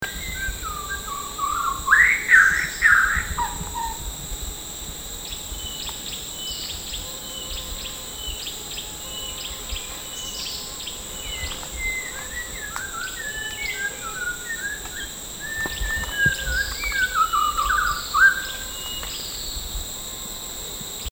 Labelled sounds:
White-crowned Shama (Copsychus stricklandii)
- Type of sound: song
- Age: adult
- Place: Kinabatangan District (near Kinabatangan), Bahagian Sandakan, Sabah, Malaysia
- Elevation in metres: 20
- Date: 2022-05-24 06:30